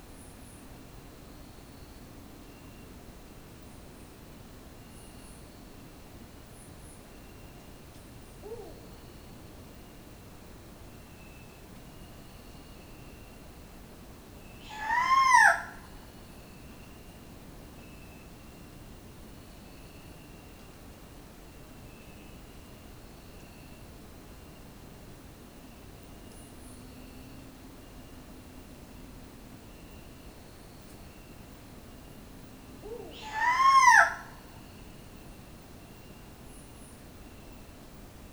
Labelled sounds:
Black-banded Owl (Strix huhula)
- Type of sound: call